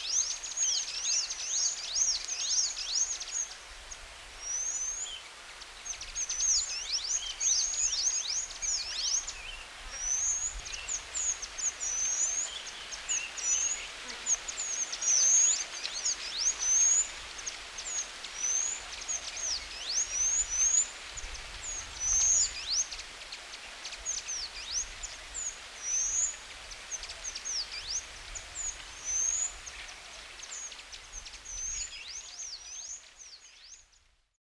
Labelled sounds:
Small Minivet (Pericrocotus cinnamomeus)
- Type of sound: song